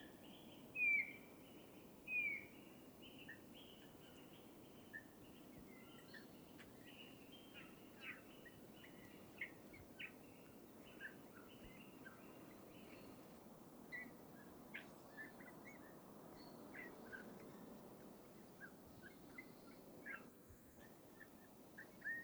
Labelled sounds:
Eurasian Bullfinch (Pyrrhula pyrrhula)
- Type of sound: song